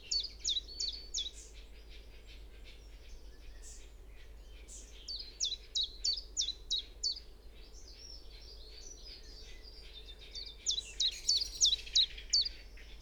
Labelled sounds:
Common Chiffchaff (Phylloscopus collybita)
- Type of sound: song